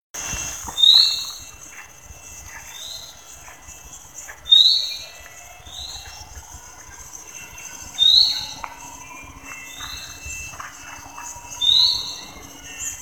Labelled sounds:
Malayan Black-capped Babbler (Pellorneum nigrocapitatum)
- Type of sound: call
- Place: Johor, Panti Forest Reserve, Bunker Trail, Malaysia
- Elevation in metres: 30
- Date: 2017-07-22 07:25
- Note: Heard vocalising on its own with another in background at 7:25 am